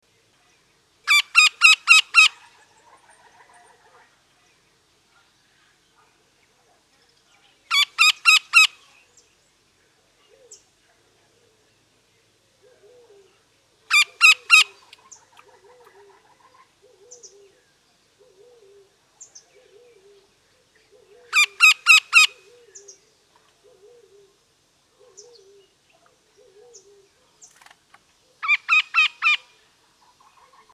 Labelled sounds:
Red-throated Wryneck (Jynx ruficollis)
- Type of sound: song
- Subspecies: aequatorialis
- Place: Simbo Resort, Lake Langano, Ethiopia
- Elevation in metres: 1600
- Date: 2014-12-28 08:00
- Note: natural vocalization; song from one of the same birds as in XC267182